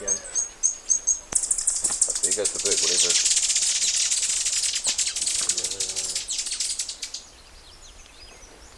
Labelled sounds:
Superciliaried Hemispingus (Thlypopsis superciliaris)
- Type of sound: alarm call, call
- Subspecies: insignis
- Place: Calla Calla to Leymebamba, Amazonas, Peru
- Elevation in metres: 2700
- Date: 2014-05-17 08:00